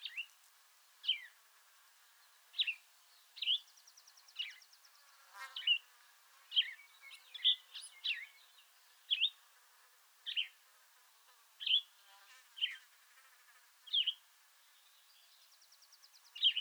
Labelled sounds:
Grey Vireo (Vireo vicinior)
- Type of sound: song